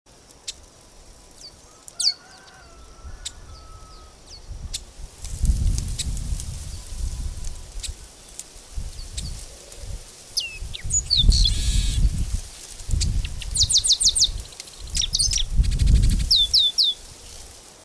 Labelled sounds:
Chestnut-capped Blackbird (Chrysomus ruficapillus)
- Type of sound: song
- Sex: male
- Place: Atibaia, São Paulo, Brazil
- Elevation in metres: 800
- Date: 2013-02-26 10:30